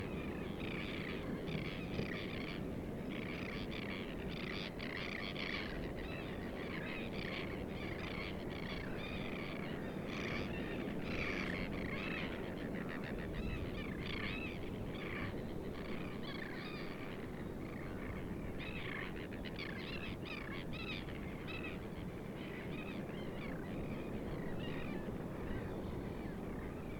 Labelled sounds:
Greater Crested Tern (Thalasseus bergii)
- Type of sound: flight call
- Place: Taqah, Dhofar Governorate, Oman
- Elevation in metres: 20
- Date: 2019-11-20 14:00